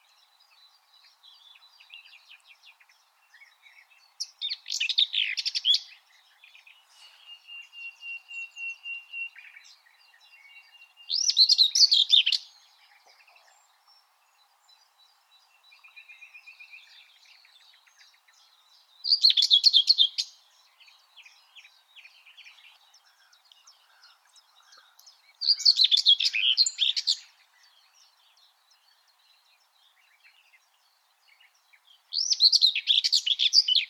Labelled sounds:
Common Whitethroat (Curruca communis)
- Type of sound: song